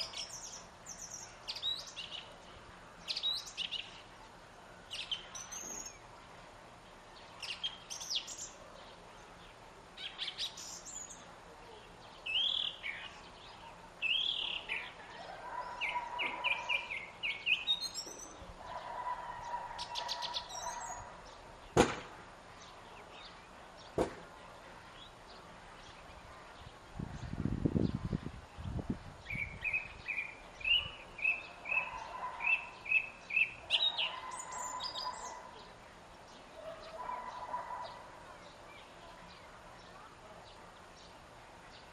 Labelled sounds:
Song Thrush (Turdus philomelos)
- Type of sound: song